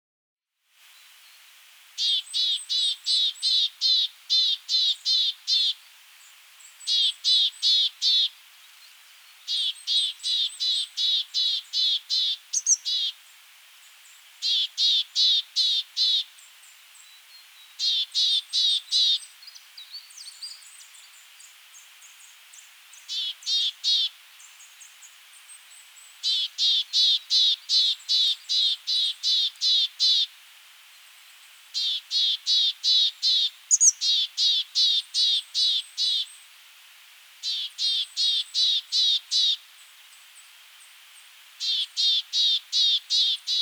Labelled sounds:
Grey-headed Chickadee (Poecile cinctus)
- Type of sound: call
- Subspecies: sayanus
- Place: Rachmanovskiy lake, Altai, Kazakhstan
- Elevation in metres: 1970
- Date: 2013-07-02 18:00